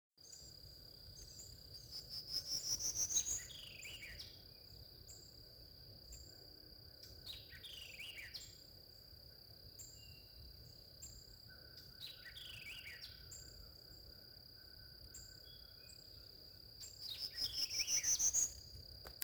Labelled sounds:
Prairie Warbler (Setophaga discolor)
- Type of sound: song
- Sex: male, uncertain
- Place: Cook Day Use Area (near Nashville), Davidson County, Tennessee, United States
- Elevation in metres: 150
- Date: 2022-05-15 07:16
- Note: Unmodified cell phone recording (Android with Voice Recorder app). Edge of woods near lake. Several Prairies singing in close proximity to singing Field Sparrows